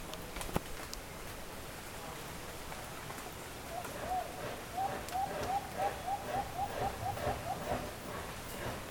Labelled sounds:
White-eared Brown Dove (Phapitreron leucotis)
- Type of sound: song
- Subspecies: nigorum
- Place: Sibaliw Research Station Panay, Philippines
- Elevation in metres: 800
- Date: 2017-03-12 16:30